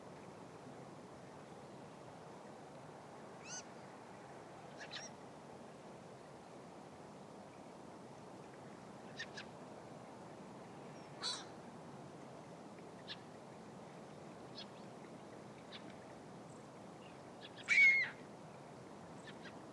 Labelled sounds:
Fieldfare (Turdus pilaris)
- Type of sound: flight call
- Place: Barleycove, County Cork, Ireland
- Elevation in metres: 0
- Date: 2022-12-11 07:30